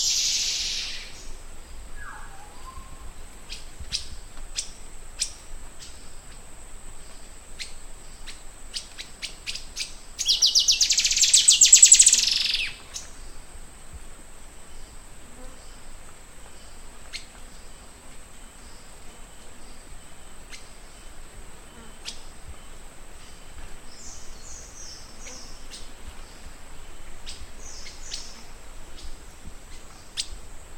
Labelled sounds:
Sao Tome Weaver (Ploceus sanctithomae)
- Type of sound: call